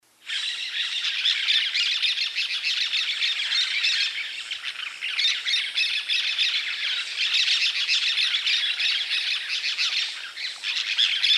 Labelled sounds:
Cobalt-winged Parakeet (Brotogeris cyanoptera)
- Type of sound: perched chorus
- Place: Parque Estadual Chandless, Santa Rosa do Purus, Acre, Brazil
- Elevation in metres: 260
- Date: 2008-08-03 8:50
- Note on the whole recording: DCB 622-11